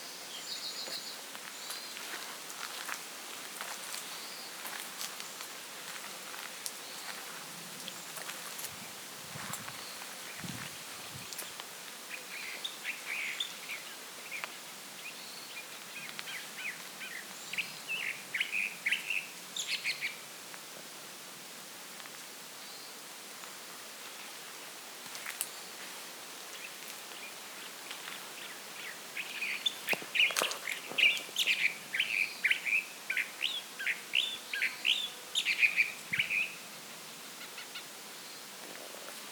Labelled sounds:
California Thrasher (Toxostoma redivivum)
- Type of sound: song